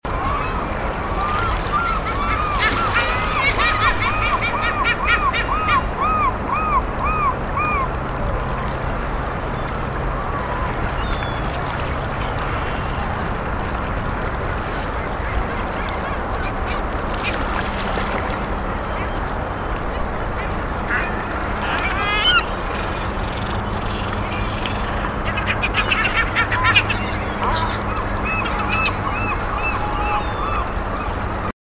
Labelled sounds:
Heermann's Gull (Larus heermanni)
- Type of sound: call
- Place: Rocky Point Bird Observatory, Metchosin, Vancouver Island, BC, Canada
- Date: 2012-08-13 10:14
- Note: adult; feeding at bait balls. Recorded on a Marantz PMD661 recorder using a Sennheiser ME66 microphone